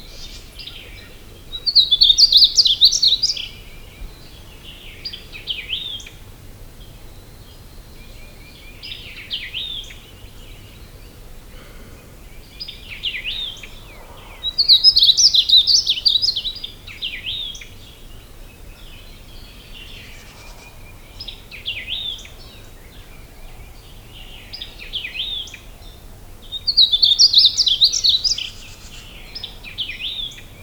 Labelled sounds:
Painted Bunting (Passerina ciris)
- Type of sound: song